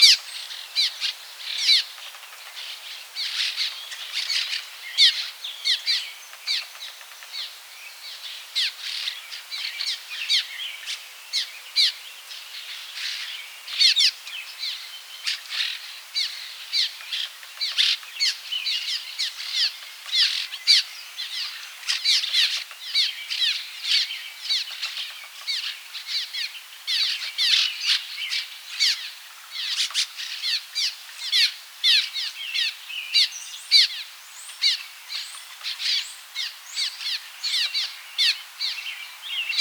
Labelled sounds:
American Cliff Swallow (Petrochelidon pyrrhonota)
- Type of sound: alarm call
- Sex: female, male
- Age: adult
- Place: Klamath Marsh NWR Headquarters, Chiloquin, Klamath County, Oregon, United States
- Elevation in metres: 1400
- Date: 2021-06-02 11:46